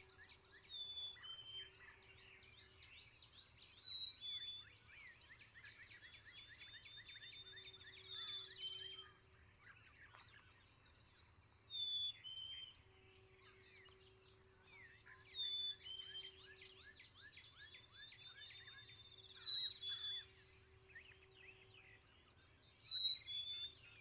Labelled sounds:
Blackpoll Warbler (Setophaga striata)